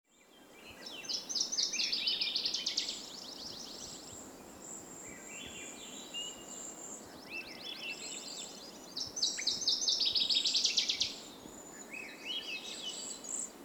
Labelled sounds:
Northern Waterthrush (Parkesia noveboracensis)
- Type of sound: song
- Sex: male
- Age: adult
- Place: Moose Lake, Mt Robson National Park, British Columbia, Canada
- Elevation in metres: 1000
- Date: 1992-07-03 09:00
- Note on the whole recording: Stereo.. Two Senheiser mics. Analog cassette tape